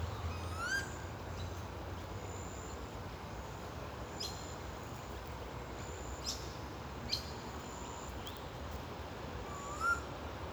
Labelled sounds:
Pacific Koel (Eudynamys orientalis)
- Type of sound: call
- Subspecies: cyanocephalus
- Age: adult
- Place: Sydney Park (near Alexandria), City of Sydney, New South Wales, Australia
- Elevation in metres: 20
- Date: 2023-12-15 06:31